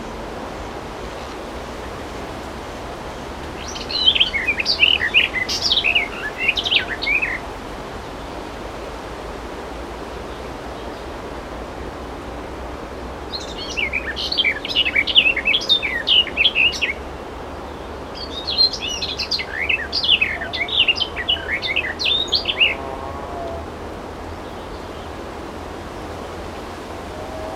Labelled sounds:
Garden Warbler (Sylvia borin)
- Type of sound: song